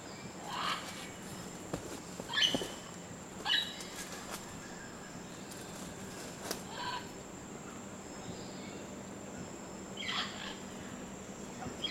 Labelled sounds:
Southern Mealy Amazon (Amazona farinosa)
- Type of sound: song